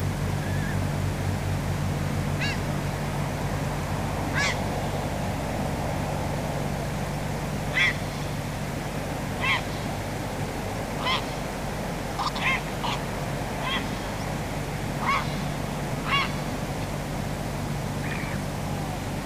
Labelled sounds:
Grey Heron (Ardea cinerea)
- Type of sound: nocturnal flight call
- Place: Ireland (near Ballyvoge), Cork, County Cork, Ireland
- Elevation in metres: 50
- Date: 2021-09-04 03:00